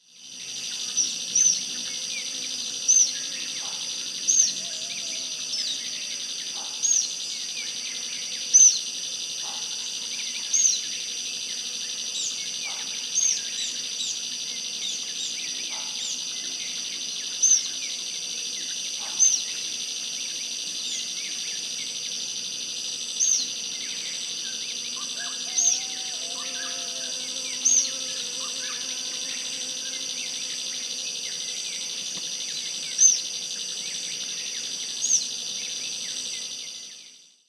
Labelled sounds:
Fiji White-eye (Zosterops explorator)
- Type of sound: call
- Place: Navosa, Nadroga-Navosa, Western Division, Fiji
- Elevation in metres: 120
- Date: 2017-04-28 07:00